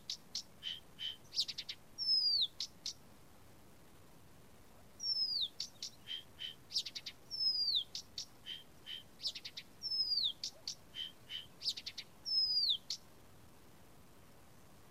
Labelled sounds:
Blyth's Reed Warbler (Acrocephalus dumetorum)
- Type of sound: song